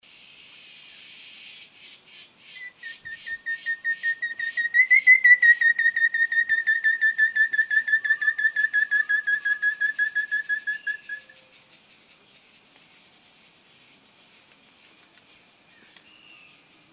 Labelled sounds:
Rufous-fronted Antthrush (Formicarius rufifrons)
- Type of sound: song
- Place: Portillo, S of Iberia, Madre de Dios, Peru
- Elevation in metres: 300
- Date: 2011-11-20 09:05
- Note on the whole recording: Response to whistled imitation from a bird walking under dense Guadua with 15cm-tall seedling bamboo on floor. Species is incredibly dense here: I heard 4-5 within about 3 km of this spot